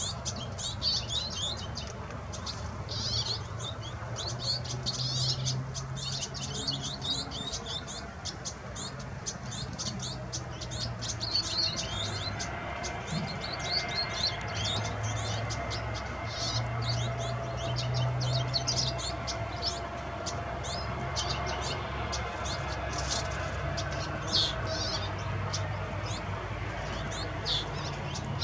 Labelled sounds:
Red-billed Firefinch (Lagonosticta senegala)
- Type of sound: song